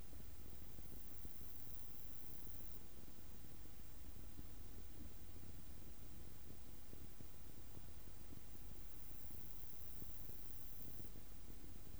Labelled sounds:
Whitish Meadow Katydid (Conocephalus albescens)
- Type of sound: calling song